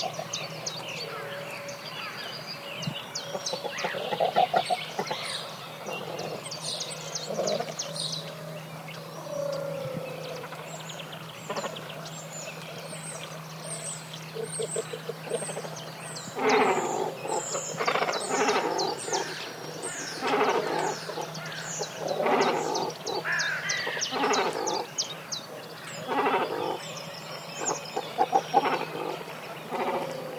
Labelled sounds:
Great Cormorant (Phalacrocorax carbo)
- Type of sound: call